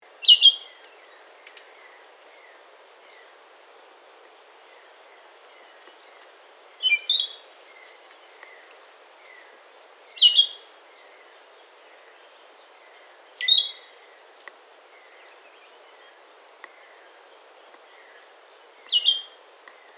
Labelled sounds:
Andean Solitaire (Myadestes ralloides)
- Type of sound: song
- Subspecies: venezuelensis
- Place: Cabañas San Isidro, Cosanga, Napo, Ecuador
- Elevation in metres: 2000
- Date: 2008-01-12 10:30